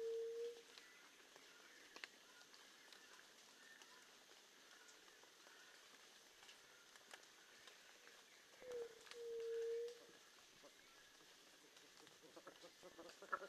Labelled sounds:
Plumbeous Ibis (Theristicus caerulescens)